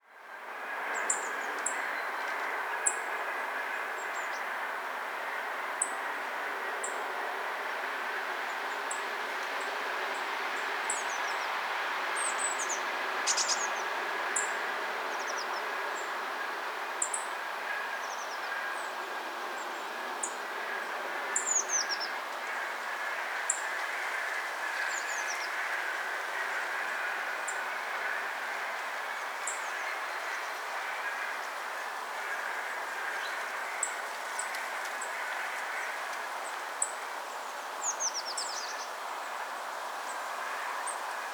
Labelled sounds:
Song Thrush (Turdus philomelos)
- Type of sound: call
- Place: Vartiokylänlahti, Helsinki, Uusimaa, Finland
- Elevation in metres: 0
- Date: 2021-09-02 08:30